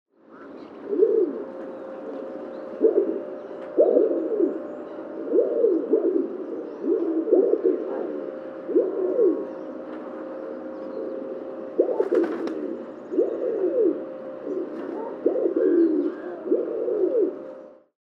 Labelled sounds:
Speckled Pigeon (Columba guinea)
- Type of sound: song
- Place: Gefersa reservoir, Addis Ababa, Ethiopia
- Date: 2015-11-29 14:00